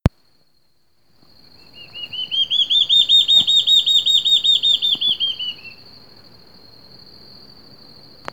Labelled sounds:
Large-tailed Antshrike (Mackenziaena leachii)
- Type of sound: song
- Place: PP. Teyú Cuaré, Argentina
- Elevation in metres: 220
- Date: 2015-08-27 08:30